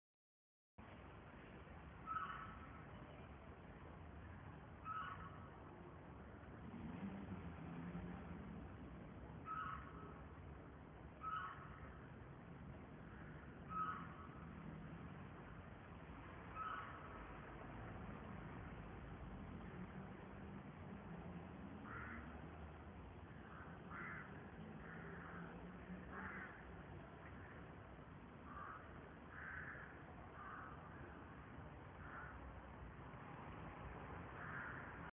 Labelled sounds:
Hooded Crow (Corvus cornix)
- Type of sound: scream
- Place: Warsaw, centre, Poland
- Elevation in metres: 10
- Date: 2012-09-20 18:00
- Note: This ID of this recording has not yet been independently confirmed very unusual sound for Poland, probably an exotic bird?